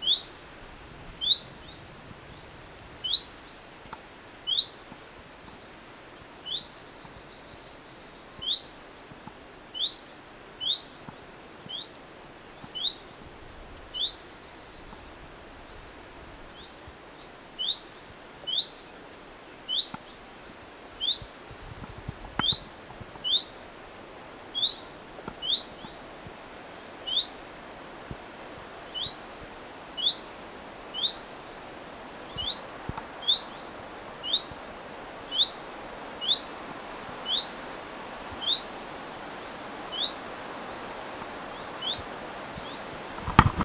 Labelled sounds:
Common Chiffchaff (Phylloscopus collybita)
- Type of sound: call